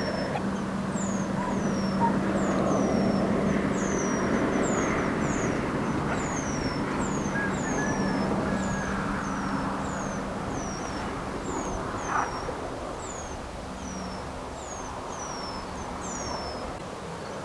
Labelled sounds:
Eurasian Penduline Tit (Remiz pendulinus)
- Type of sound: call